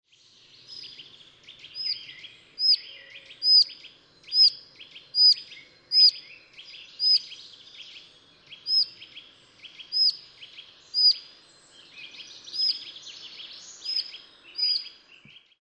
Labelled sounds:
Collared Flycatcher (Ficedula albicollis)
- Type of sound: call
- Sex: male
- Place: Gmina Białowieża (near Białowieża), hajnowski, podlaskie, Poland
- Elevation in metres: 170
- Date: 2018-05-10 07:00
- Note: Calls made by adult male near nest